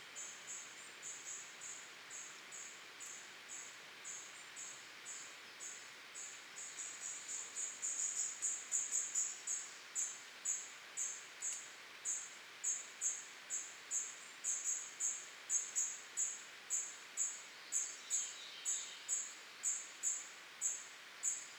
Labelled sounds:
Hawfinch (Coccothraustes coccothraustes)
- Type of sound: call